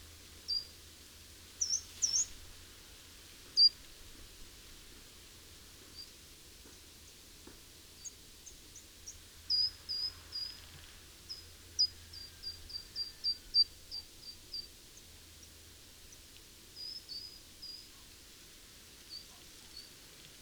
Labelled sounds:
Short-toed Treecreeper (Certhia brachydactyla)